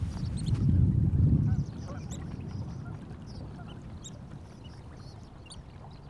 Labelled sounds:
Long-billed Dowitcher (Limnodromus scolopaceus)
- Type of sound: call
- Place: South Kingstown, Washington County, Rhode Island, United States
- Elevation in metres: 0
- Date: 2015-10-06 08:45